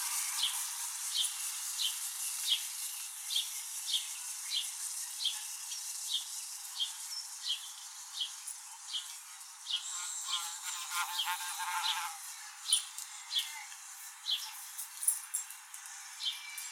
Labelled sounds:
House Sparrow (Passer domesticus)
- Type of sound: song
- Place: Bobingen / Schwettinger -in Bayern, Germany
- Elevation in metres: 516
- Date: 2018-09-30